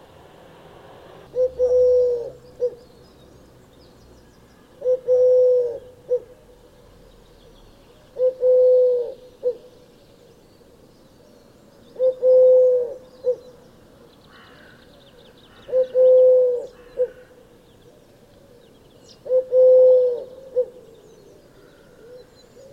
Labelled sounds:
Eurasian Collared Dove (Streptopelia decaocto)
- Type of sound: song